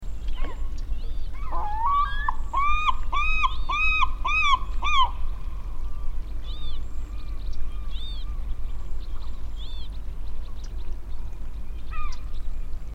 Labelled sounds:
Glaucous-winged Gull (Larus glaucescens)
- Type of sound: call
- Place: Rocky Point Bird Observatory, Metchosin, Vancouver Island, BC, Canada
- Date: 2012-09-14 07:01